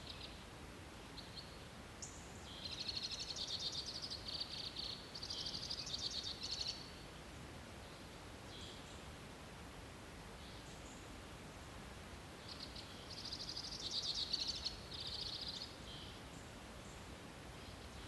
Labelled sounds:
Two-barred Crossbill (Loxia leucoptera)
- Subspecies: leucoptera
- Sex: male
- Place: Reserva Florestal de Recreio da Cancela do Cinzeiro (near Nordeste), Açores, Portugal
- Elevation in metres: 550
- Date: 2022-08-31 09:00